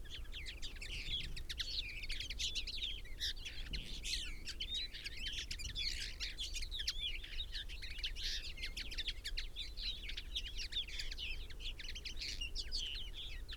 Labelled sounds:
Common Linnet (Linaria cannabina)